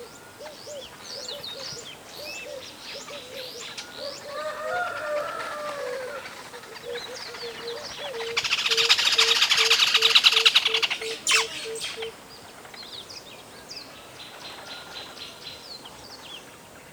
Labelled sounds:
Brown Babbler (Turdoides plebejus)
- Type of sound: call, song
- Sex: male
- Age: adult
- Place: West Kochia (near Homa Bay), Rangwe, Homa Bay County, Kenya
- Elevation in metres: 1300
- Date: 2023-06-01 07:30